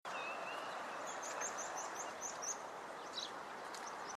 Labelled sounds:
Meadow Pipit (Anthus pratensis)
- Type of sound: flight call
- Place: Praia Fluvial de Adaufe, Braga, Portugal
- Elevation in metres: 30
- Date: 2019-03-12 11:40